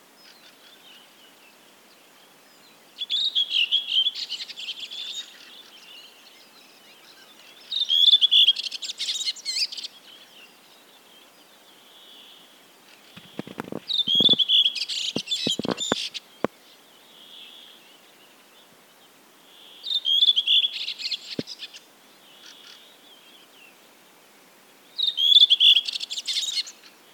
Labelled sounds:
Redwing (Turdus iliacus)
- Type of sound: song